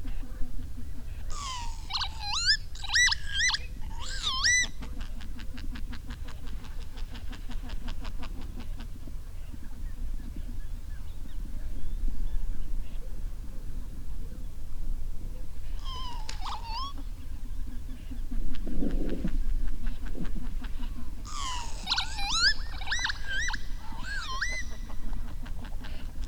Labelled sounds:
Northern Lapwing (Vanellus vanellus)
- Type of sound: song